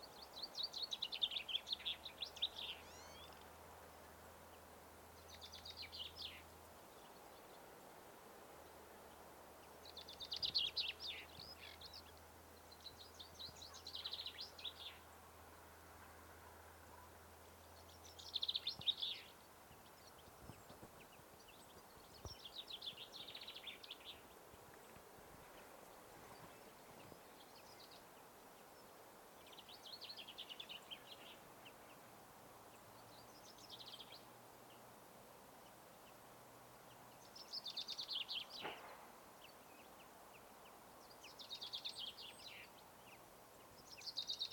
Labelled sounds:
Common Chaffinch (Fringilla coelebs)
- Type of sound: song
- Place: Samora Correia, Benavente, Santarém, Portugal
- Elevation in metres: 10
- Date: 2016-03-02 18:00